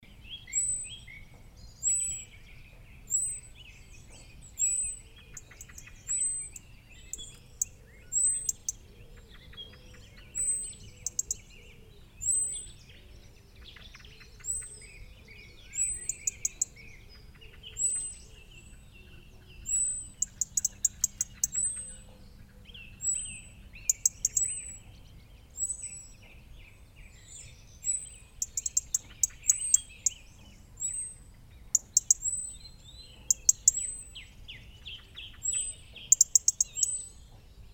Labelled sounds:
European Robin (Erithacus rubecula)
- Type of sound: call
- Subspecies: melophilus
- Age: adult
- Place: Ryedale District (near Helperthorpe), North Yorkshire, England, United Kingdom
- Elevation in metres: 80
- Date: 2020-03-07 06:08
- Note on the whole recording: Robin call ... DPA 4060s to Zoom H5 ... not filtered ... background noise ... lav mics clipped to twigs ... taken from extended recording